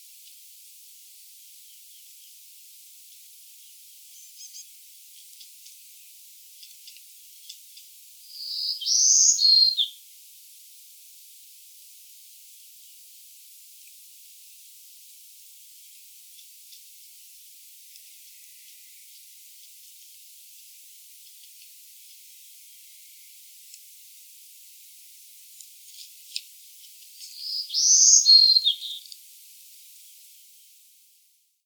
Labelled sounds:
Golden-cheeked Warbler (Setophaga chrysoparia)